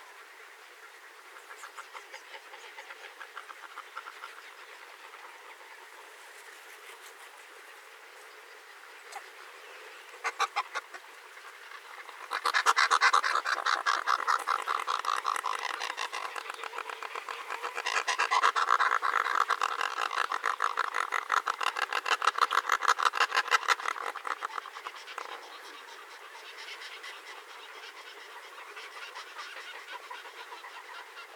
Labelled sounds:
Antarctic Petrel (Thalassoica antarctica)